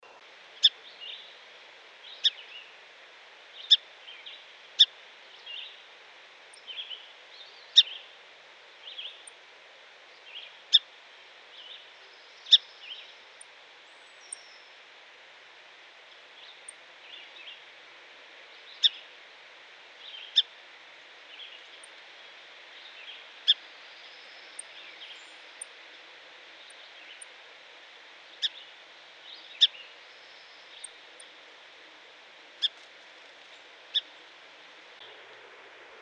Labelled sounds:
Song Sparrow (Melospiza melodia)
- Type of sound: call
- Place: Greenock Ave, North Plainfield, Somerset County, New Jersey, United States
- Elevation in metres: 40
- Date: 2000-05-15 08:00